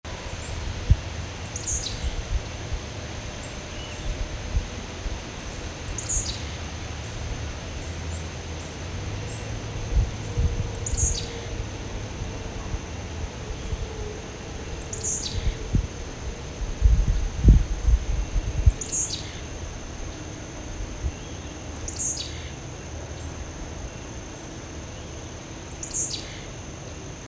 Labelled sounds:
Carolina Chickadee (Poecile carolinensis)
- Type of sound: song
- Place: Bunched Arrowhead Nature Preserve, Greenville County, South Carolina, United States
- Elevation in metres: 300
- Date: 2018-09-18 13:00
- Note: This is a mixed mature forest/forest-edge. Is this a flycatcher? Doesn't sound like an Acadian or Great-creasted, the two we get here often. More like a Least but it has a buzz between the two loud elements and after. I thought about Vireos and Tanagers but I don't think that's it?